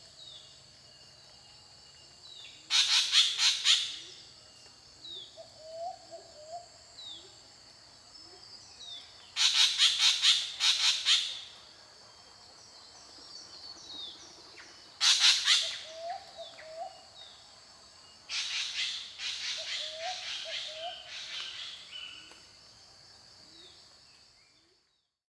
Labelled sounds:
Spangled Drongo (Dicrurus bracteatus)
- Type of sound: call